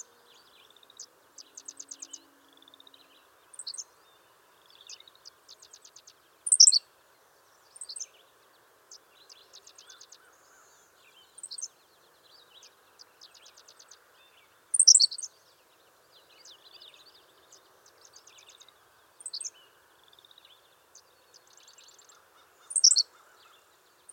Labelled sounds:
Henslow's Sparrow (Centronyx henslowii)
- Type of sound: song